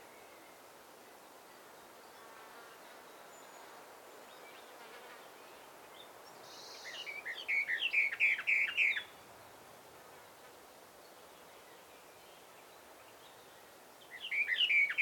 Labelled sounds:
Western Orphean Warbler (Curruca hortensis)
- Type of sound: song